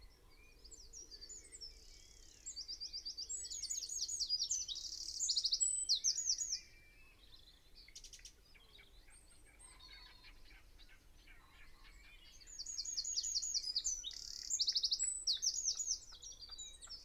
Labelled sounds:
Willow Warbler (Phylloscopus trochilus)
- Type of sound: song